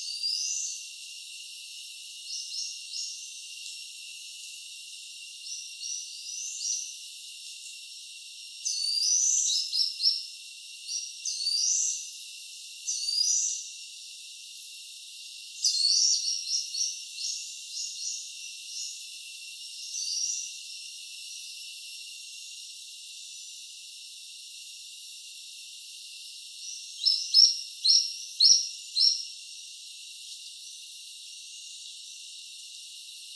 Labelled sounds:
Southern Sooty Woodpecker (Mulleripicus fuliginosus)
- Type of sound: call, flight call
- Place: PICOP, Bislig, Mindanao, Philippines
- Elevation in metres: 160
- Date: 2016-05-31 11:00
- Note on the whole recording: Recording of a pair flying around us. Both typical high pitched call and flight call can be heard